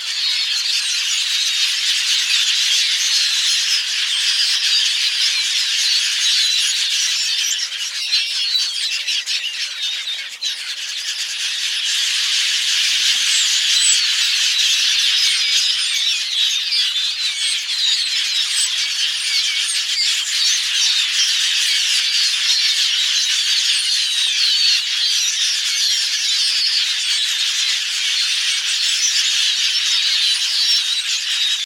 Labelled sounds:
Red-billed Quelea (Quelea quelea)
- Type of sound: call